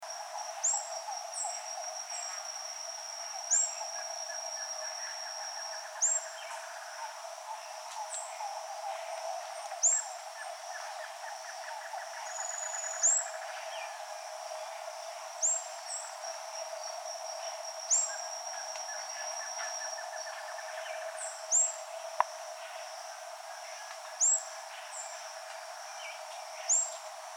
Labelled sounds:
Short-billed Honeycreeper (Cyanerpes nitidus)
- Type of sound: call
- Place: Chupinguaia, Rondônia, Brazil
- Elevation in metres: 340
- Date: 2014-03-17 09:00